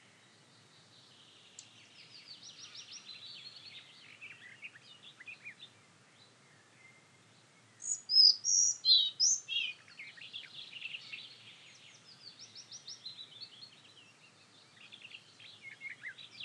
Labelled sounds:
Collared Flycatcher (Ficedula albicollis)
- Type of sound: song